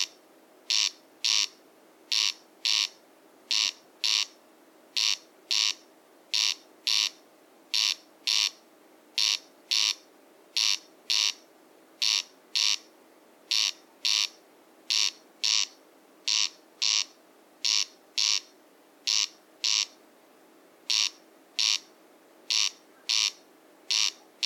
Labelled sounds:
Corn Crake (Crex crex)
- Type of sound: song